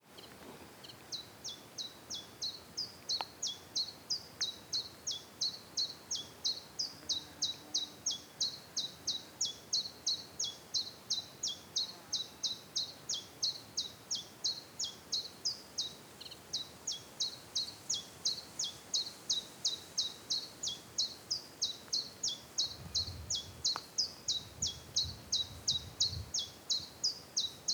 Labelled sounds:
Common Chiffchaff (Phylloscopus collybita)
- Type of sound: call, song
- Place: Naturpark Stromberg-Heuchelberg, Baden-Württemberg, Germany
- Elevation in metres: 380
- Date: 2017-07-18 16:57
- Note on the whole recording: Long strophes and a mix of song, calls, and trrr-calls. Maybe a bit nervous because of my presence? Deciduous forest. High-pass filter 400 Hz 6 dB